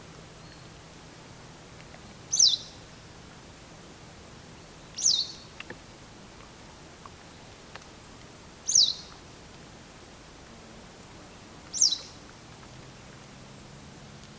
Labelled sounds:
White Wagtail (Motacilla alba)